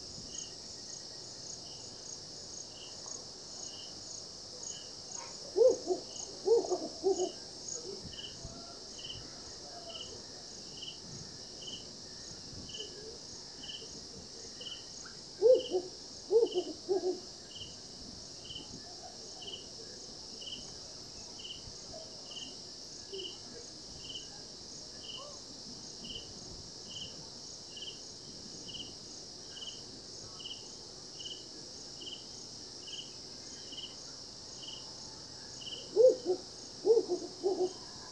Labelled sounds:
African Wood Owl (Strix woodfordii)
- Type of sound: song